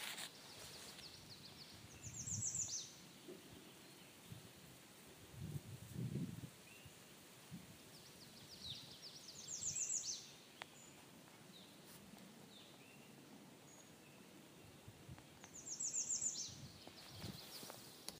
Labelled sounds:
American Redstart (Setophaga ruticilla)
- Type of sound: song
- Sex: male
- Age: adult
- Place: Pitt Meadows, Greater Vancouver, British Columbia, Canada
- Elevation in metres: 10
- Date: 2020-06-06 11:30